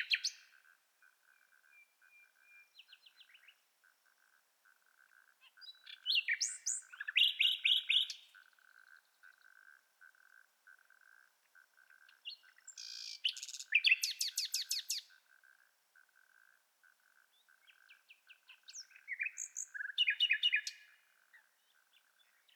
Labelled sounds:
Common Nightingale (Luscinia megarhynchos)
- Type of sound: song